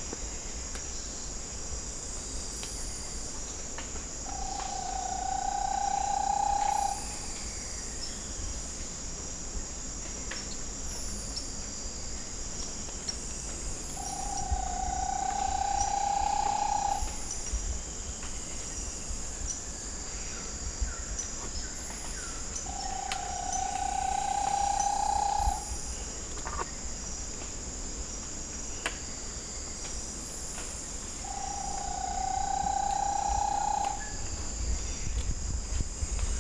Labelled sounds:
Bahia Tapaculo (Eleoscytalopus psychopompus)
- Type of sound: song